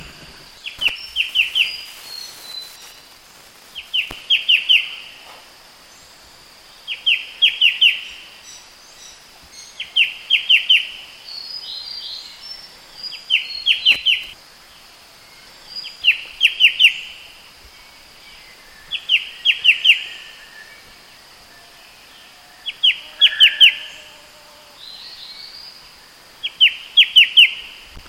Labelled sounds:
Blyth's Shrike-babbler (Pteruthius aeralatus)
- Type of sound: song
- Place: Bakalalan, Sarawak, Borneo, Malaysia
- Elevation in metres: 1100
- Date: 2015-04-04 09:00